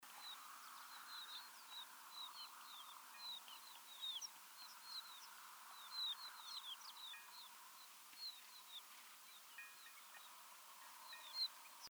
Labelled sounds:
Temminck's Lark (Eremophila bilopha)
- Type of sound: flight call, subsong
- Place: Hegra, AlUla, Al Madinah Province, Saudi Arabia
- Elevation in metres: 950
- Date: 2021-12-14 09:34